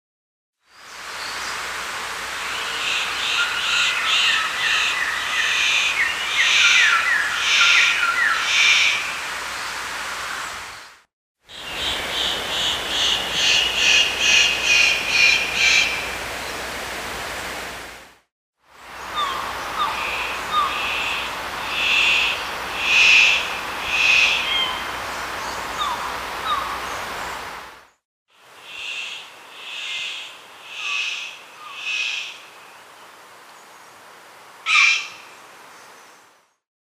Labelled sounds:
Greater Lophorina (Lophorina superba)
- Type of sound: call, song
- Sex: male
- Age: adult
- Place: Ambua Lodge, Southern Highlands, Papua New Guinea
- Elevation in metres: 2100
- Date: 1993-10-06 08:00
- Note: Followed this bird around the grounds trying to get full song. There was a bird in female plumage nearby but all of these cuts are from the male